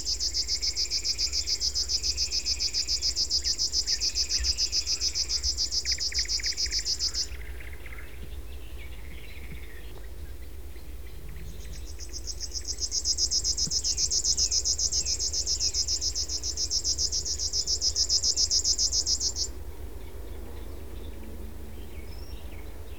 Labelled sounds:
River Warbler (Locustella fluviatilis)
- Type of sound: song